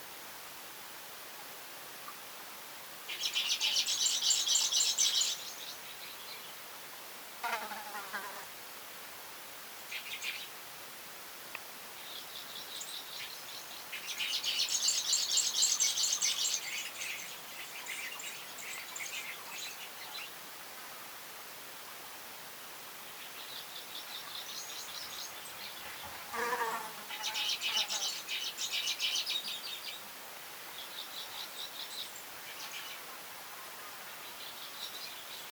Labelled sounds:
Patagonian Yellow Finch (Sicalis lebruni)
- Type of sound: song